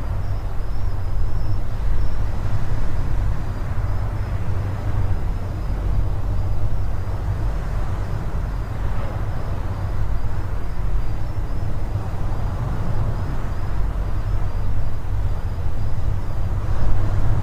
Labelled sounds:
White-rumped Swift (Apus caffer)